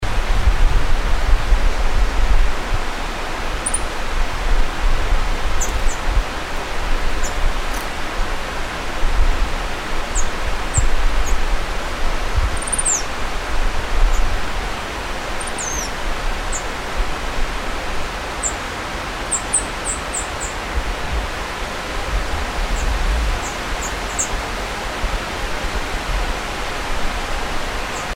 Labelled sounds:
Purplish-mantled Tanager (Iridosornis porphyrocephalus)
- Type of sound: call
- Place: Reserva Natural Mesenia - Paramillo, Colombia
- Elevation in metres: 2200
- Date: 2012-02-14 08:05